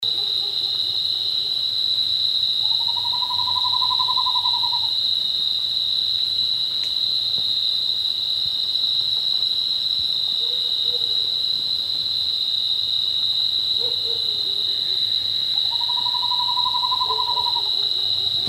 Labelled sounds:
'Santa Marta' Screech-Owl (Megascops sp)
- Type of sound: song
- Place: RNA El Dorado, Sierra de Santa Marta, Magdalena, Colombia
- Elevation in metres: 2000
- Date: 2014-03-22 20:00